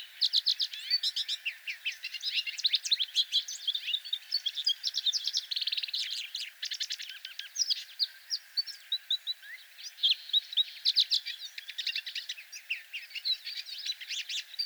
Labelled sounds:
Lawrence's Goldfinch (Spinus lawrencei)